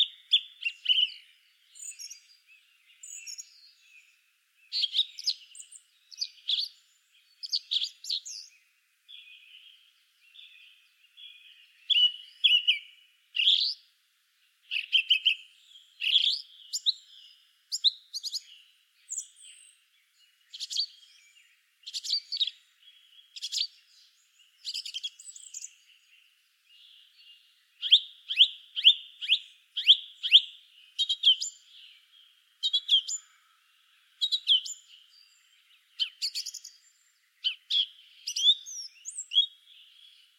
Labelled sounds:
Song Thrush (Turdus philomelos)
- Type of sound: song